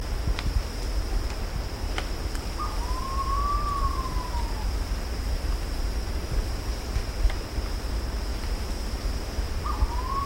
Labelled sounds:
Pheasant Pigeon (Otidiphaps nobilis)
- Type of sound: song
- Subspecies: nobilis
- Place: Mile 50, Freeport, Papua, Indonesia
- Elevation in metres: 650
- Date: 1997-01-07 10:21